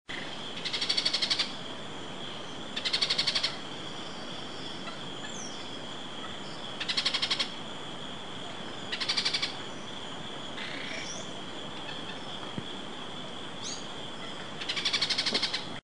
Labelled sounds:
Black-capped Antwren (Herpsilochmus atricapillus)
- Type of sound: call
- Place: Refúgio Ecológico Charles Darwin, Igarassu, Pernambuco, Brazil
- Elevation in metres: 30
- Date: 2004-05-19 08:00
- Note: small flock, on canopy